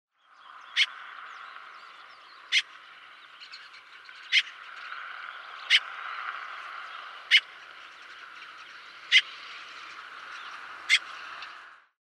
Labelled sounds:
Red-billed Buffalo Weaver (Bubalornis niger)
- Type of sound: call
- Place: Liben plain, Ethiopia
- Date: 2015-12-13 10:30